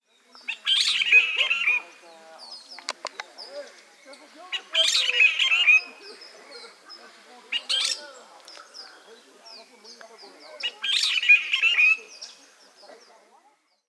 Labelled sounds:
Reunion Bulbul (Hypsipetes borbonicus)
- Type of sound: song
- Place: Entre-Deux, Saint Pierre, France
- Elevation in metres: 1700
- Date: 2013-07-10 07:00